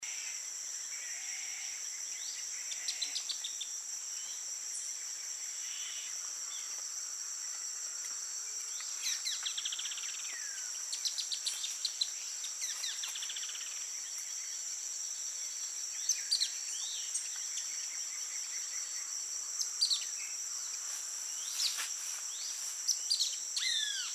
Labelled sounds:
River Tyrannulet (Serpophaga hypoleuca)
- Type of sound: call
- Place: Isla Yarina, Rio Napo, Loreto, Peru
- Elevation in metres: 80
- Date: 2013-12-26 06:30
- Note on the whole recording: Response to playback from one of at least four, perched 5-6m up in an Inga on a young island